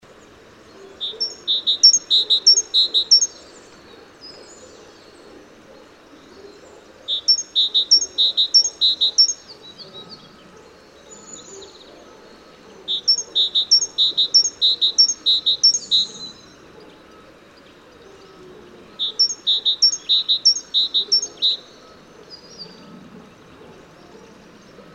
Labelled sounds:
Great Tit (Parus major)
- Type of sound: song
- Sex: male
- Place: El Baix Llobregat (near Abrera), Barcelona, Catalunya, Spain
- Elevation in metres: 90
- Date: 2020-03-14 09:30